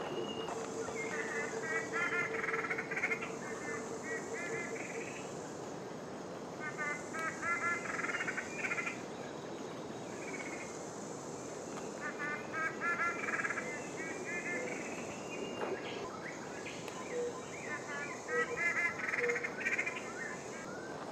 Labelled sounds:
Lowland Tiny Greenbul (Phyllastrephus debilis)
- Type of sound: song
- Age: adult
- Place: Cheringoma, Sofala, Mozambique
- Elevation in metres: 120
- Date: 2019-12-16 07:00
- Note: Bird heard calling nearby and one calling from further back in the canopy of tall trees in the lowland sand forests of the Coutadas of central Mozambique in mid summer